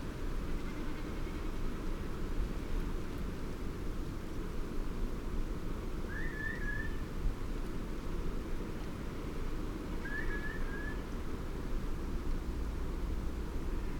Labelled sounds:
Common Snipe (Gallinago gallinago)
- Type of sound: song